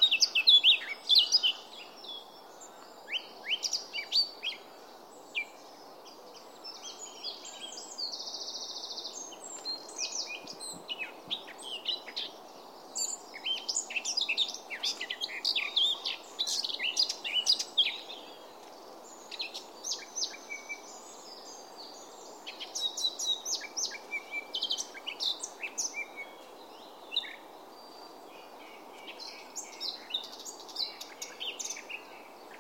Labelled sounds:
Eurasian Blackcap (Sylvia atricapilla)
- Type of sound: song